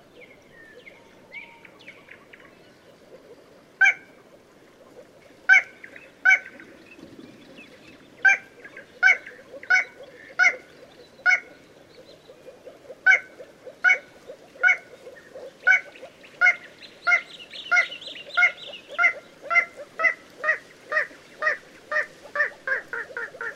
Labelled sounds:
Little Crake (Zapornia parva)
- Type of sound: song